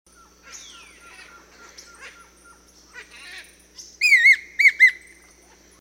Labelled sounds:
Buff-throated Woodcreeper (Xiphorhynchus guttatus)
- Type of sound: call
- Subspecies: dorbignyanus
- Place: Vila Bela da Santíssima Trindade, MG. Fazenda Boa Esperança, Brazil
- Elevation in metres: 200
- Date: 2003-03-23 06:58